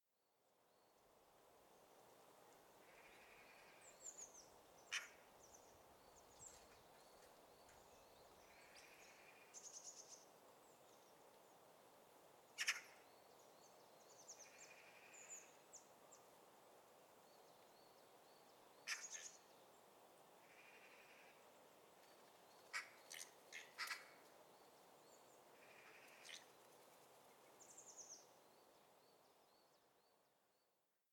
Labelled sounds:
Eurasian Magpie (Pica pica)
- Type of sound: call
- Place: Puotila, Helsinki, Uusimaa, Finland
- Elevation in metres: 10
- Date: 2020-02-07 10:55